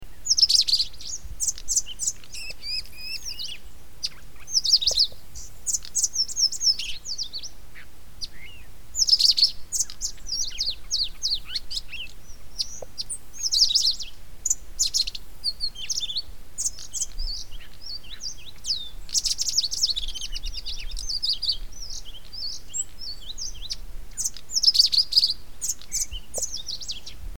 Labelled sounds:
Indian Robin (Copsychus fulicatus)
- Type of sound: song
- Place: Masinagudi, Tamil Nadu, India
- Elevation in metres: 950
- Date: 2010-01-25